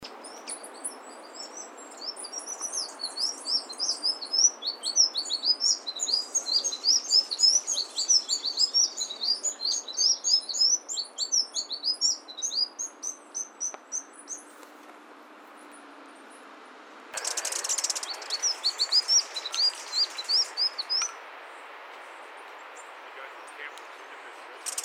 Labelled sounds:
White-fronted Whitestart (Myioborus albifrons)
- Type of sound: duet, song
- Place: SW of Santo Domingo, Merida State, Venezuela
- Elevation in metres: 2780
- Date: 2008-01-22 07:00